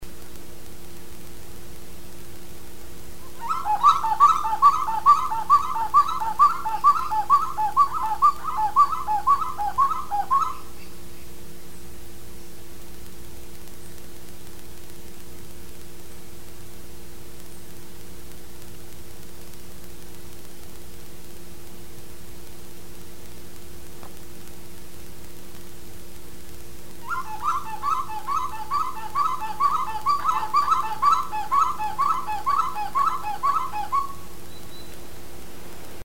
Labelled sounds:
Spot-winged Wood Quail (Odontophorus capueira)
- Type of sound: song
- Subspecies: plumbeicollis
- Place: Serra de Baturité, Ceará, Brazil
- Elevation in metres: 750
- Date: 2005-12-04 07:30